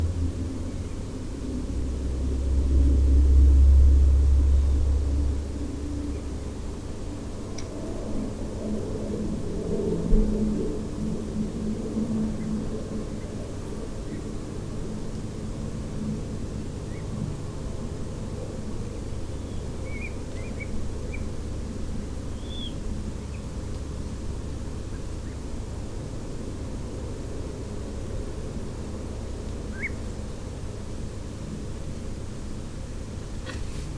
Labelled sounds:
Common Ringed Plover (Charadrius hiaticula)
- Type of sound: flight call, nocturnal flight call
- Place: Great Britain (near Winchester), Hampshire, England, United Kingdom
- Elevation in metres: 40
- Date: 2020-05-03 22:48
- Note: Ringed Plovers and Dunlin